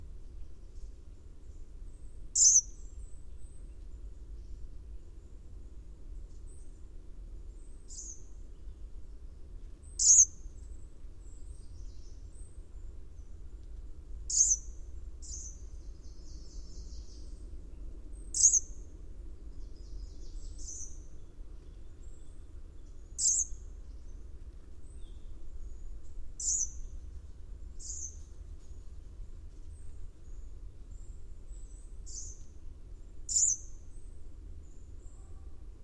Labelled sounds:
Golden-browed Warbler (Basileuterus belli)
- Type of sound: call
- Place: Mex DF entrance Desierto de los Leones, Mexico
- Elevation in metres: 2900
- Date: 2013-09-28 09:00
- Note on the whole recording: until 2 meters of distance